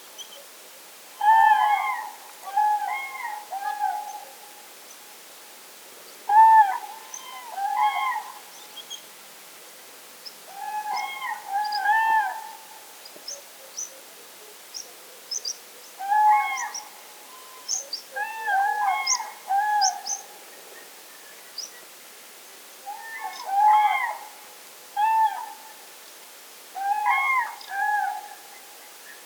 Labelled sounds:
Common Crane (Grus grus)
- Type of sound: call, duet
- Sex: female, male
- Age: adult
- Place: Landkreis Vorpommern-Greifswald (near Bugewitz), Mecklenburg-Vorpommern, Germany
- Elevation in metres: 0
- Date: 2020-12-06 10:00
- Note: A distant recording of a duet call. Several other cranes are closeby in the meadow. MP3: 320kBps, HP 600Hz 12dB, NR 12dB Tascam DR-100MkIII + 40cm parabola